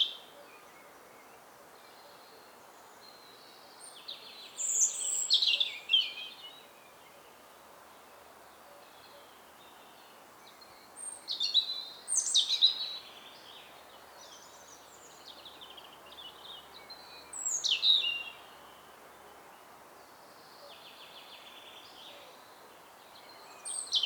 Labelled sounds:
European Robin (Erithacus rubecula)
- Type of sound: song